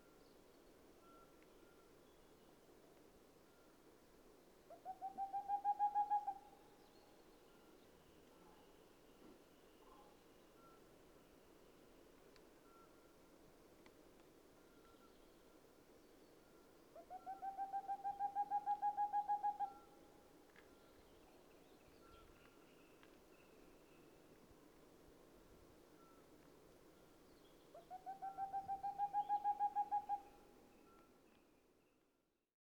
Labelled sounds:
Boreal Owl (Aegolius funereus)
- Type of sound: song